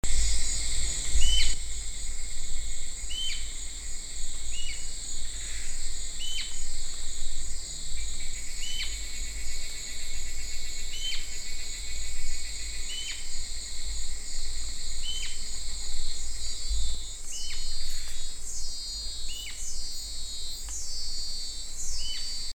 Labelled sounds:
Amazonian Royal Flycatcher (Onychorhynchus coronatus)
- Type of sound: song
- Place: Provincia de Maynas, Loreto, Peru
- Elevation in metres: 140
- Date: 2016-10-09 08:00
- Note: Se grabó a la especie sin uso de playback en un bosque de varillal en la Reserva Nacional Allpahuayo Mishana. La especie fue observada aproximadamente a 1.5 m sobre el nivel del suelo mientras cantaba